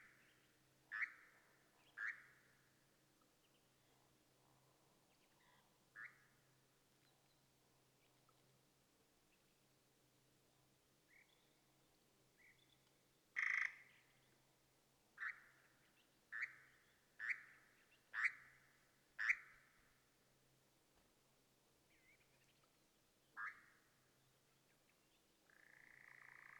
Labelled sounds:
European Nightjar (Caprimulgus europaeus)